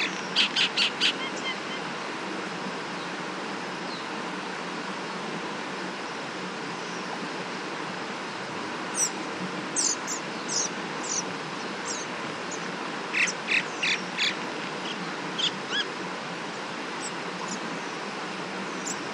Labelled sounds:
Common Myna (Acridotheres tristis)
- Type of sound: song